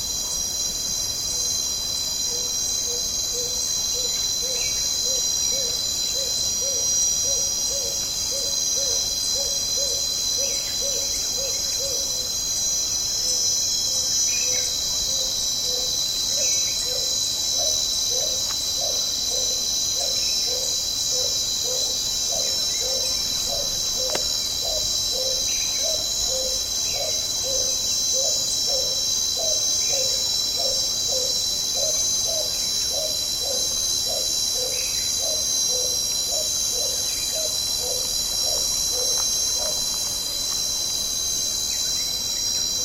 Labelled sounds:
Narina Trogon (Apaloderma narina)
- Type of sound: song